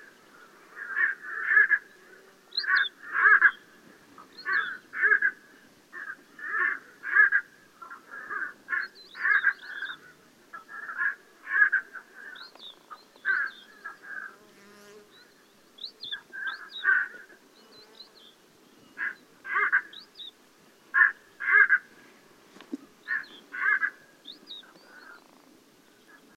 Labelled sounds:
White-bellied Bustard (Eupodotis senegalensis)
- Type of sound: song